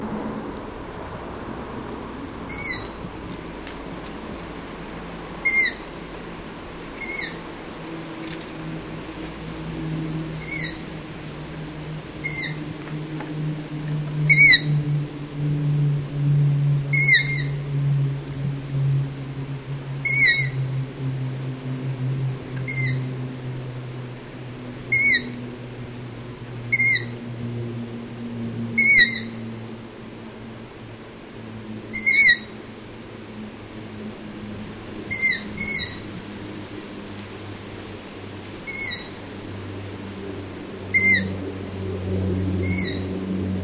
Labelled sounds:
Long-eared Owl (Asio otus)
- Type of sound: begging call
- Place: Lake Hughes Road, Los Angeles County, California, United States
- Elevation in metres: 600
- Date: 2016-05-20 19:57